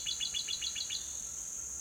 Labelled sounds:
Banded Prinia (Prinia bairdii)
- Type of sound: song
- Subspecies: bairdii
- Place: Semuliki National Park, Uganda
- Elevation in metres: 700
- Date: 2023-07-05 10:30